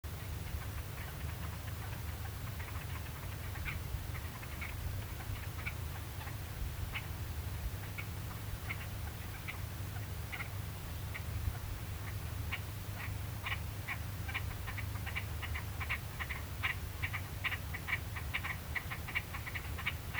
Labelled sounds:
Great Crested Grebe (Podiceps cristatus)
- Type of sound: call
- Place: Figueira de Castelo Rodrigo, Guarda, Portugal
- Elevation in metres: 600
- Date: 2019-02-23 10:30